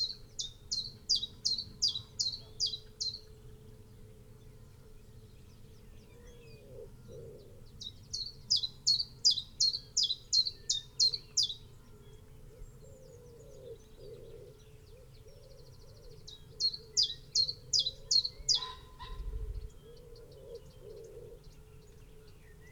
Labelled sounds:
Common Chiffchaff (Phylloscopus collybita)
- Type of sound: song